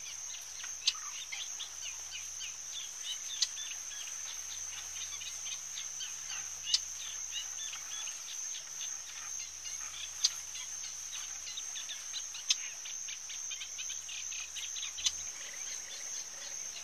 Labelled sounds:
Eurasian Reed Warbler (Acrocephalus scirpaceus)